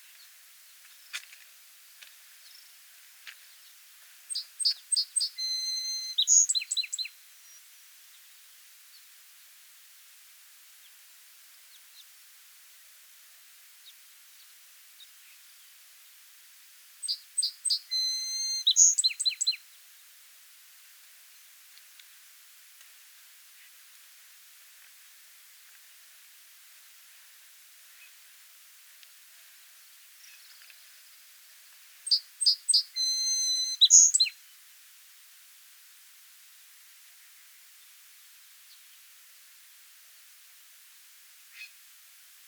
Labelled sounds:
Song Sparrow (Melospiza melodia)
- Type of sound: song